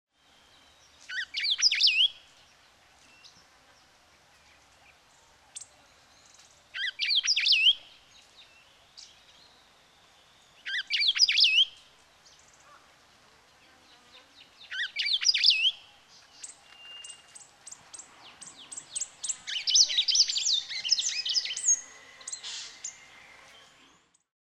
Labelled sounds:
Chestnut-crowned Sparrow-Weaver (Plocepasser superciliosus)
- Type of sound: song
- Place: Kiang West, Lower River, Gambia
- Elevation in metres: 40
- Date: 2018-06-22 09:15